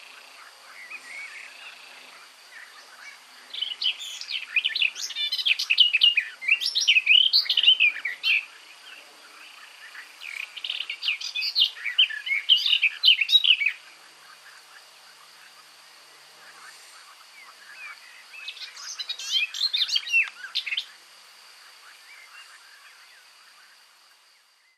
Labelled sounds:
Garden Warbler (Sylvia borin)
- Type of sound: song